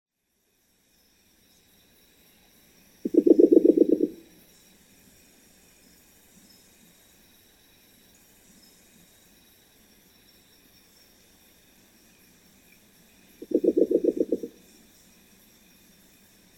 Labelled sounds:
Tawny-browed Owl (Pulsatrix koeniswaldiana)
- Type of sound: Song
- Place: Brazil Parque Nacional Itatiaia (Hotel Simon), Rio de Janeiro, Brazil
- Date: 2004-02-19